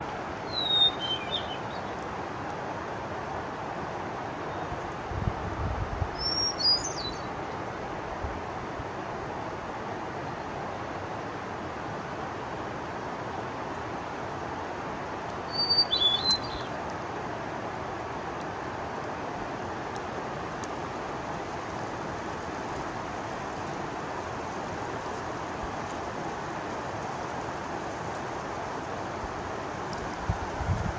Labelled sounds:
Hermit Thrush (Catharus guttatus)
- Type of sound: song
- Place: Exit Glacier visitor area (near Seward), Kenai Peninsula Borough, Alaska, United States
- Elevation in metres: 140
- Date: 2016-06-11 06:12